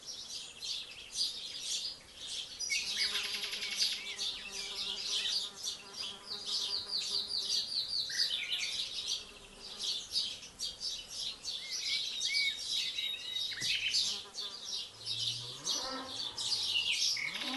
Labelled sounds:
House Sparrow (Passer domesticus)